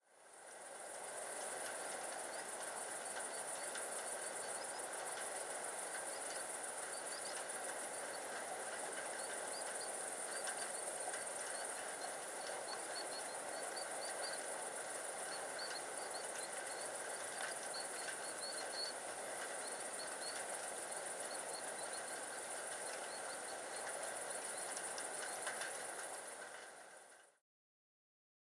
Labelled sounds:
Little Stint (Calidris minuta)
- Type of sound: nocturnal flight call
- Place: Landsort, Nynäshamn Municipality, Stockholms län, Sweden
- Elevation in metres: 10
- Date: 2021-08-17 03:00
- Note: Small group migrating at night. Recorded with SM4